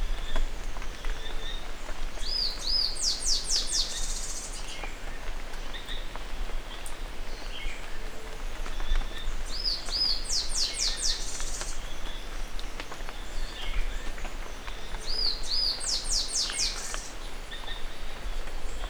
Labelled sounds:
Choco Brushfinch (Atlapetes crassus)
- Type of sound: song
- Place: Vía a las Cascadas, Mindo, Pichincha, Ecuador
- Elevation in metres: 1300
- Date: 2023-11-18 05:54